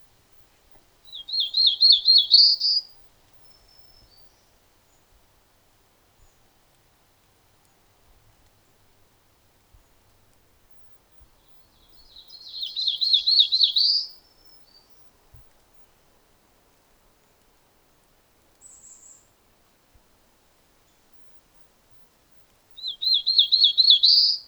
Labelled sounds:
Black-throated Blue Warbler (Setophaga caerulescens)
- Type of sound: song